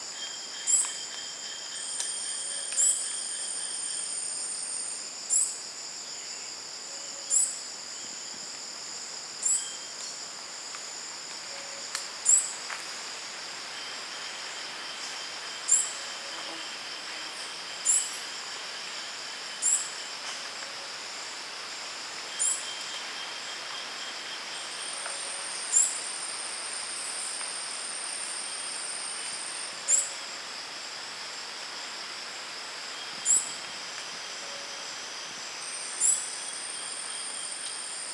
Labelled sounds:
White-shouldered Tanager (Loriotus luctuosus)
- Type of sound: call
- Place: Urania, Mitú, Colombia
- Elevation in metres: 170
- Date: 2023-03-03 11:34